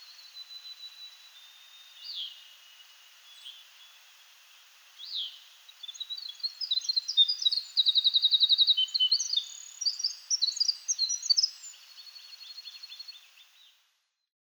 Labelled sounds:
Bicknell's Thrush (Catharus bicknelli)